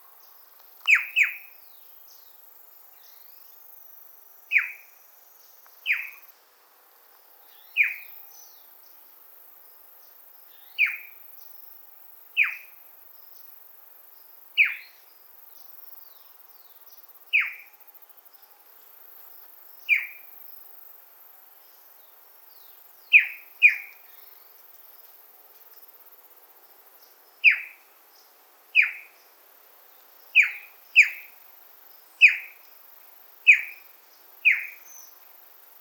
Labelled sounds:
Black-chested Jay (Cyanocorax affinis)
- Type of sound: call